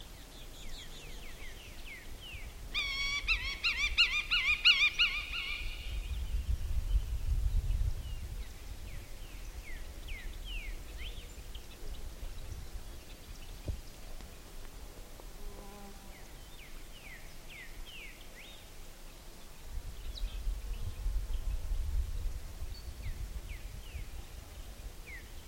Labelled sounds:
White-tailed Hawk (Geranoaetus albicaudatus)
- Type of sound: song
- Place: La Playa de Belen, ANUC Los Estoraques, Sector Piritama, Norte de Santander, Colombia
- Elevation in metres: 1650
- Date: 2005-06-24 8:27
- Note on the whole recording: Individuo fase clara adulto, solitario. Sobrevolando